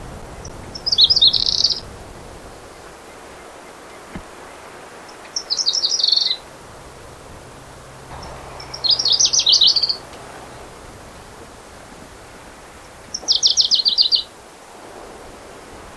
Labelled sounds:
Yellow-streaked Warbler (Phylloscopus armandii)
- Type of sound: song
- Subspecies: perplexus
- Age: adult
- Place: Balang Shan Road, Wolong, Sichuan, China
- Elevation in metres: 3600
- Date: 2016-06-04 11:00